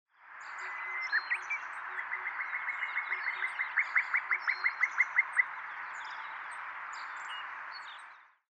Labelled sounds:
Oriental Cuckoo (Cuculus optatus)
- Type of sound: call
- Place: Rausu pass, Hokkaido, Japan
- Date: 2015-06-04 6:30